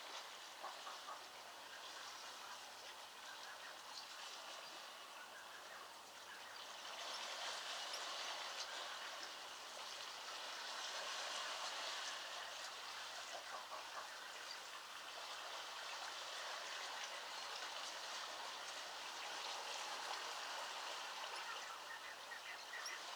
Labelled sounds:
Black Guillemot (Cepphus grylle)